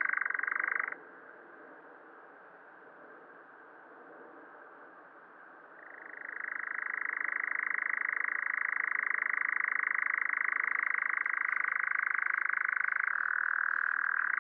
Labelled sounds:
European Nightjar (Caprimulgus europaeus)
- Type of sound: song